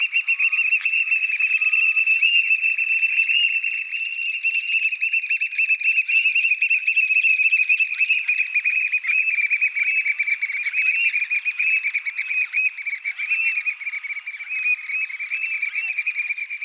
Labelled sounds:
Black Oystercatcher (Haematopus bachmani)
- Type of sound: call
- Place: Victoria, Capital, British Columbia, Canada
- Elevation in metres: 10
- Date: 2019-03-30 08:30